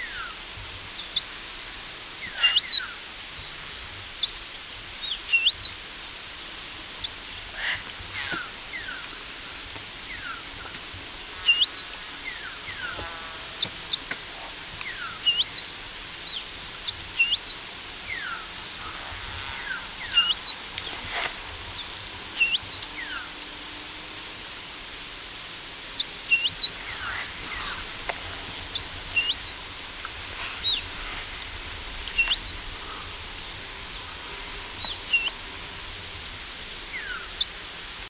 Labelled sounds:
Red Crossbill (Loxia curvirostra)
- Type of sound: subsong
- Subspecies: himalayensis
- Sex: male
- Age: adult
- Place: Sephu on Bumthang-Ura highway, Wangdue Phodrang, Bhutan
- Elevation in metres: 3100
- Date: 2019-11-11 11:50
- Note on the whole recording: Hard to classify sound, extremely soft, and not audible without a parabola microphone, I believe. Male sitting in pine tree, just looking around and enjoying itself with this soft 3-part whistle which I would render as "uu-wee ee" and which looks like an S in the sonogram. Occasionally, and intro note added in front : "tew."